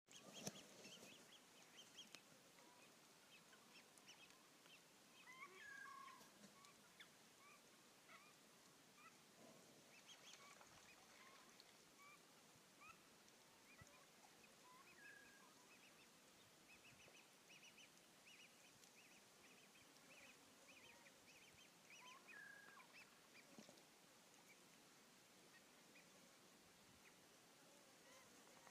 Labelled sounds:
Hooded Grebe (Podiceps gallardoi)
- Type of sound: begging call, call, song
- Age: juvenile
- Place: Lago Argentino Department, Santa Cruz, Argentina
- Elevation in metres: 650
- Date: 2015-02-13 15:30
- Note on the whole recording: A rare non-windy day on the high Patagonian produced good conditions for recording the midday Hooded Grebe (also probably some Silvery Grebe juvenile begging in the background) symphony and juvenile begging cacophony. I'm not sure what set off the symphony of singing adults here. At this time of year it seemed that the song (first heard at 0:05 and many times thereafter) which is often proceeded by a few sort of frantic, forlorn sounding notds was in response to coming to the surface with food and finding that both their mate and chick were underwater. At this point the vocalizing bird with food would begin (seemingly) frantically calling in search of them, often finishing with what I interpret here as the 'song'. What is heard here is something of a soundscape with as many as 10 pairs of grebe across an ~10 Ha lagoon vocalizing off and on with a constant din of begging juveniles in the background. It's hard to say if the uncommonly windless weather had an effect on the frequency of vocalizations or if it was just easier to hear them without wind and this was the normal frequency (the wind was normally so consistently strong that it made it difficult to hear anything that wasn't happening quite nearby). Map location very inexact due to sensitivity of species